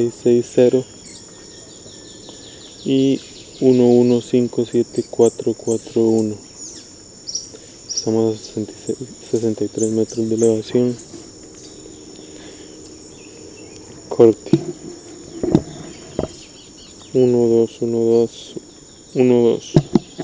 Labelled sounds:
Scaly-breasted Hummingbird (Phaeochroa cuvierii)
- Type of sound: song